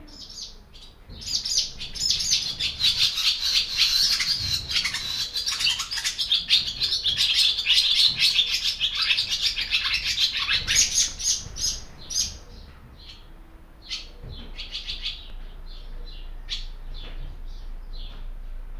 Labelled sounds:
Barn Swallow (Hirundo rustica)
- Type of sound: song
- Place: Comarca Metropolitana de Sevilla (near Coria del Río), Sevilla, Andalucía, Spain
- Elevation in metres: 30
- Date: 2022-02-17 18:00